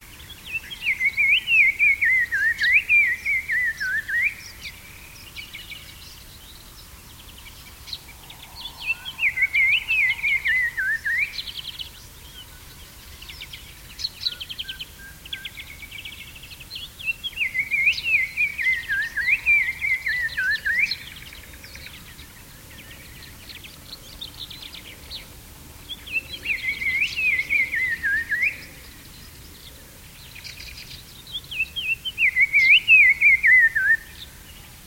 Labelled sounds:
Black-crowned Tchagra (Tchagra senegalus)
- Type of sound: song
- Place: Sidi Yahya, Morocco
- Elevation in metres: 400
- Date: 2012-04-25 06:00